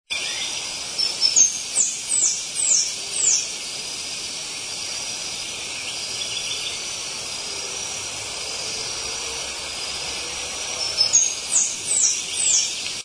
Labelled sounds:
Saffron-billed Sparrow (Arremon flavirostris)
- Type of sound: song
- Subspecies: polionotus
- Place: Sendero Macuco, Parque Nacional Iguazú, Misiones, Argentina
- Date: 2005-11-06